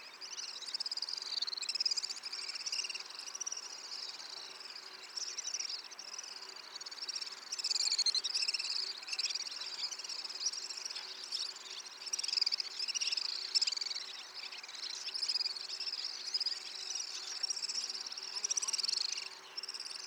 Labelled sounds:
House Swift (Apus nipalensis)
- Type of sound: call